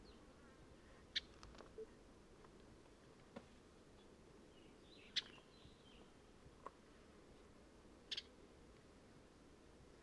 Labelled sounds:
Plain Leaf Warbler (Phylloscopus neglectus)
- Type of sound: call
- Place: Wadi near Masafi, Ras al Khaimah, United Arab Emirates
- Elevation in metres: 550
- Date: 2021-12-17 09:30